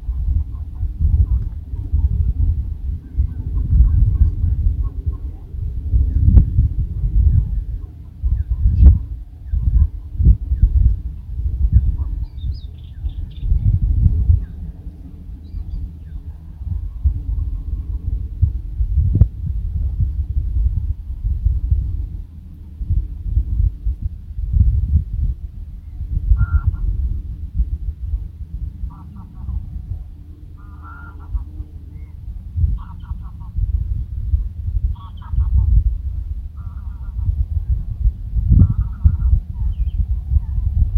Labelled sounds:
Moustached Warbler (Acrocephalus melanopogon)
- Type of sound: song